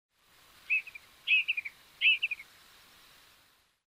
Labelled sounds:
Sharp-tailed Grass Tyrant (Culicivora caudacuta)
- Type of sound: call
- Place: Reserva Rincon Santa Maria, Ituzaingo, Corrientes, Argentina